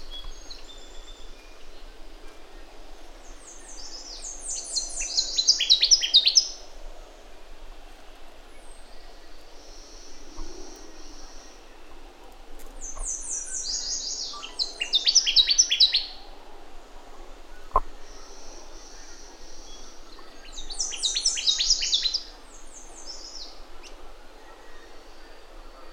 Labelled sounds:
Connecticut Warbler (Oporornis agilis)
- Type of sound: song